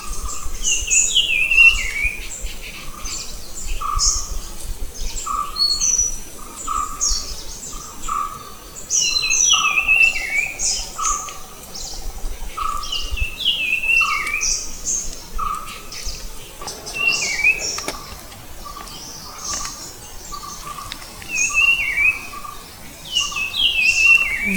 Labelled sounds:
Brown-cheeked Fulvetta (Alcippe poioicephala)
- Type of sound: song
- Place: Sairandhri, Silent Valley NP, Palakkad, Kerala, India
- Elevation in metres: 1000
- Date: 2015-12-08 10:28